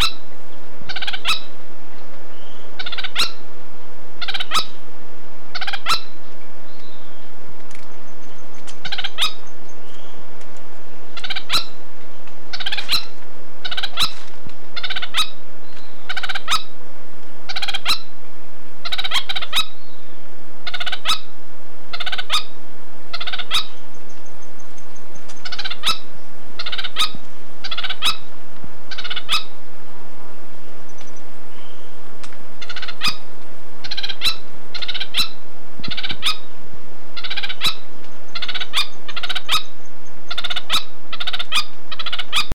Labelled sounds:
Rufous-capped Spinetail (Synallaxis ruficapilla)
- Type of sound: song